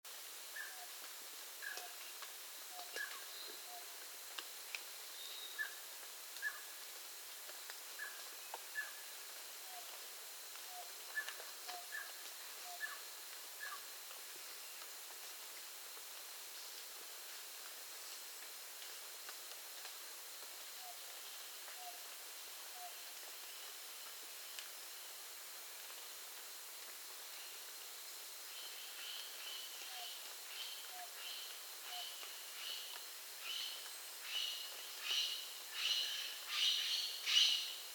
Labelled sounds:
Amazonian Antpitta (Hylopezus berlepschi)
- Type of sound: song
- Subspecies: berlepschi
- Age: adult
- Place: Chalalán Lodge, Parque Nacional Madidi, La Paz, Bolivia
- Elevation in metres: 360
- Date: 2023-10-31 06:59
- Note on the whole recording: not seen; distant, just for documentation